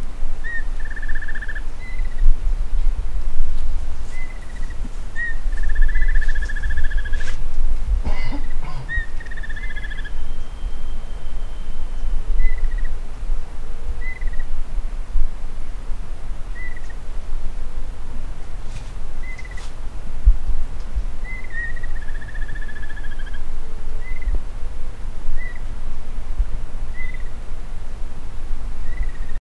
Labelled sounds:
Northern White-fringed Antwren (Formicivora intermedia)
- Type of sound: song